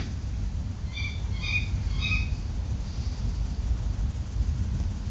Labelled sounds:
Tawny Owl (Strix aluco)
- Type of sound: call
- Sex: female
- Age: juvenile
- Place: Arrondissement Mechelen (near Bornem), Antwerpen, Vlaams Gewest, Belgium
- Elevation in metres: 10
- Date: 2021-08-21 23:00